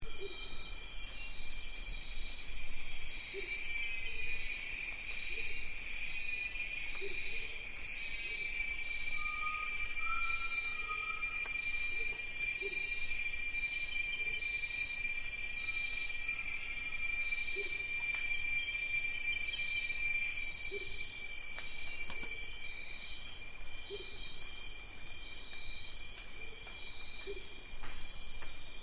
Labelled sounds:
Rufous Motmot (Baryphthengus martii)
- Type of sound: song
- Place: Ecuador Yachana Reserve, Napo, Ecuador
- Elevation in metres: 355
- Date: 2011-02-27 06:09